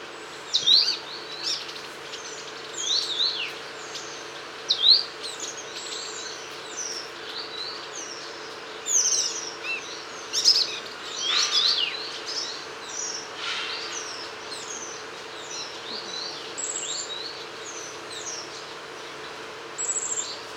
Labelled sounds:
Taiwan Yuhina (Yuhina brunneiceps)
- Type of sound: call, song
- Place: Wuling, Taiwan
- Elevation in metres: 1700
- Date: 2020-01-21 10:00